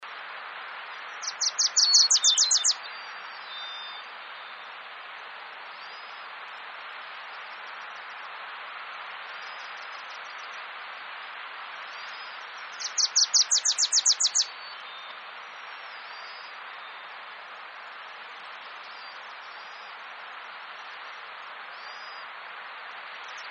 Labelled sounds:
Wilson's Warbler (Cardellina pusilla)
- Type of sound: song
- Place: Fourth-of-July Creek, Denali National Preserve, Alaska, United States
- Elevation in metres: 637
- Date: 2012-06-03 10:33
- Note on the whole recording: Steep subalpine alder slope with snowfields and rocky faces